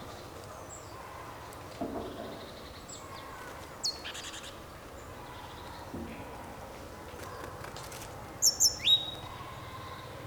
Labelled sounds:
Great Tit (Parus major)
- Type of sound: alarm call